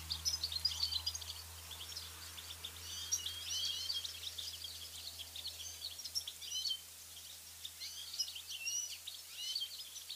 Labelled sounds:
European Goldfinch (Carduelis carduelis)